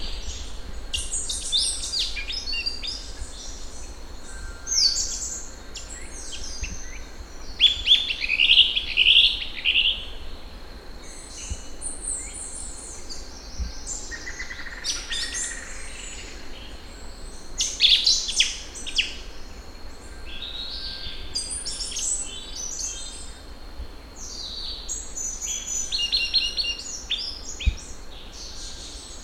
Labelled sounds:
Pale-eyed Thrush (Turdus leucops)
- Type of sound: song
- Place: Caracaraí, Roraima, Brazil
- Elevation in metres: 700
- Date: 2016-02-02 08:00